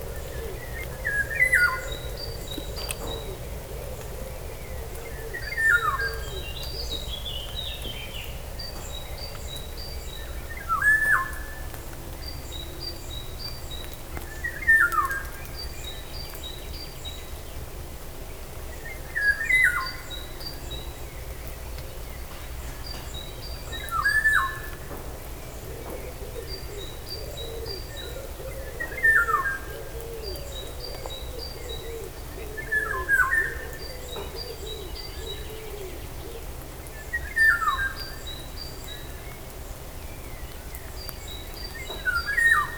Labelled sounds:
Eurasian Golden Oriole (Oriolus oriolus)
- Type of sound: song
- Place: Dunavarsány, Ráckevei, Pest County, Hungary
- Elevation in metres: 100
- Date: 2015-05-23 06:00